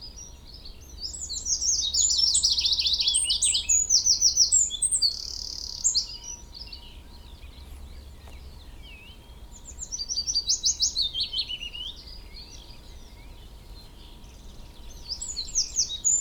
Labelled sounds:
Willow Warbler (Phylloscopus trochilus)
- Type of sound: song